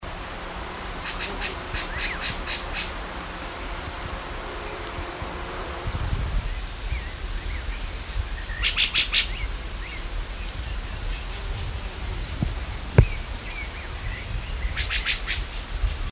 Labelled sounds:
Pale-breasted Thrush (Turdus leucomelas)
- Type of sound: call, song
- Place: Lençois, Bahia, Brazil
- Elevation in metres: 600
- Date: 1997-07-20 05:56